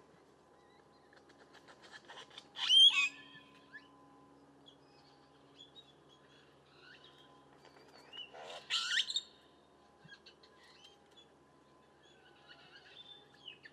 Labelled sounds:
Great-tailed Grackle (Quiscalus mexicanus)